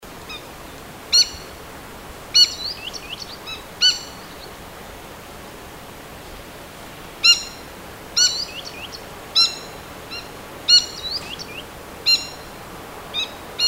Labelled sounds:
River Lapwing (Vanellus duvaucelii)
- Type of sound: call
- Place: Dhikala Forest Rest House, Jim Corbett National Park, Uttaranchal, India
- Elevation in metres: 600
- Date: 2011-03-04
- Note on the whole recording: I think White-browed Wagtail is singing in the background